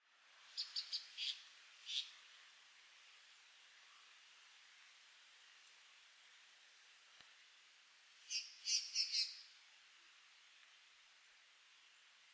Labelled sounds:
Red-vented Malimbe (Malimbus scutatus)
- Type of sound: call
- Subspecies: scutatus
- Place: Parc National de la Forêt du Banco, Abidjan, Ivory Coast
- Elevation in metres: 30
- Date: 2015-08-01 11:00
- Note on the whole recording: Two birds calling near nests (which were under construction/restauration)